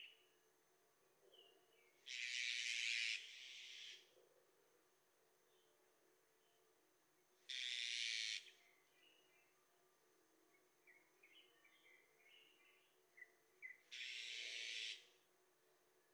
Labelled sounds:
Azure-winged Magpie (Cyanopica cyanus)